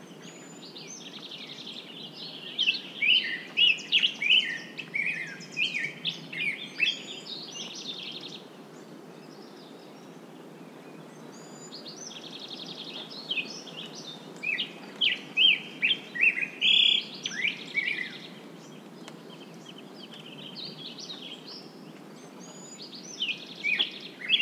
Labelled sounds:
Black-headed Grosbeak (Pheucticus melanocephalus)
- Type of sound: song